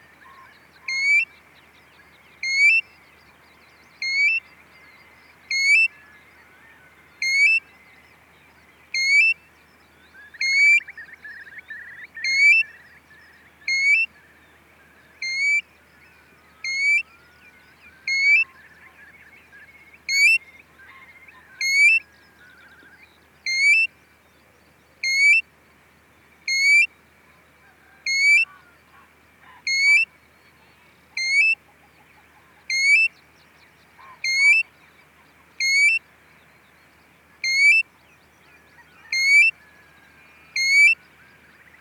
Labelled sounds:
European Golden Plover (Pluvialis apricaria)
- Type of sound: alarm call